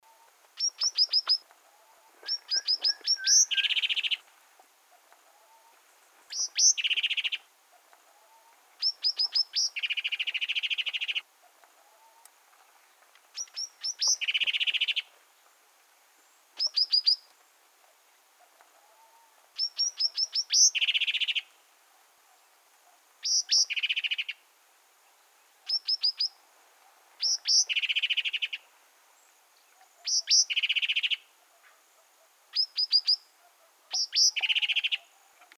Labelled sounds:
White-naped Tit (Machlolophus nuchalis)
- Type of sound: song
- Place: west of Bhuj, Kutch, Gujarat (approx location), India
- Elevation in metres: 170
- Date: 2014-01-20 17:53